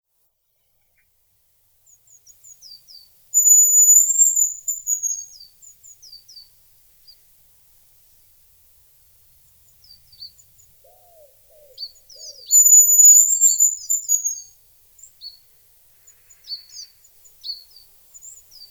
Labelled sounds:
Hazel Grouse (Tetrastes bonasia)
- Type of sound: call, song
- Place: Hosbjor, Ringsaker, County of Hedmark, Norway
- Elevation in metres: 420
- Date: 2013-04-03 08:00